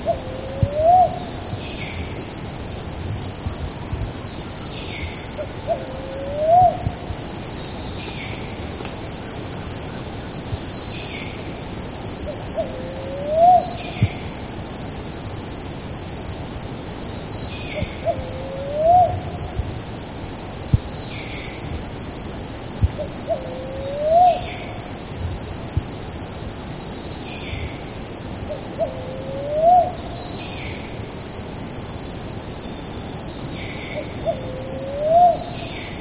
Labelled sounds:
Great Cuckoo-Dove (Reinwardtoena reinwardti)
- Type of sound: song